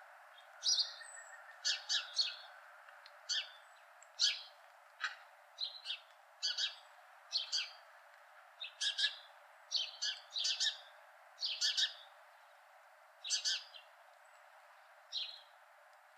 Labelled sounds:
Eurasian Tree Sparrow (Passer montanus)